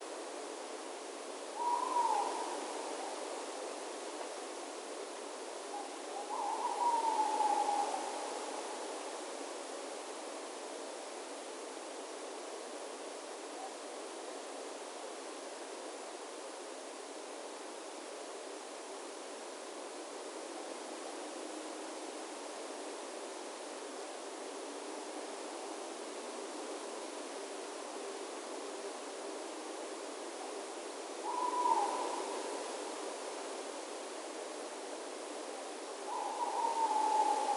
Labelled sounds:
Tawny Owl (Strix aluco)
- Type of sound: call
- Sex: male
- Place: Siebentischwald, Augsburg, Bavarian Swabia, Bavaria, Germany
- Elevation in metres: 500
- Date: 2014-09-11 02:30